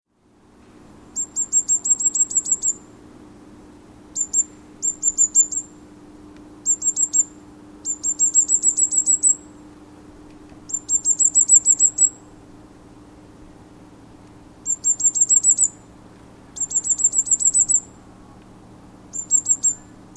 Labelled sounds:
Common Firecrest (Regulus ignicapilla)
- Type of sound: call
- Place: Lagoíña do Carreirón, Illa de Arousa, Pontevedra, Galicia, Spain
- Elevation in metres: 10
- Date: 2021-09-01 21:00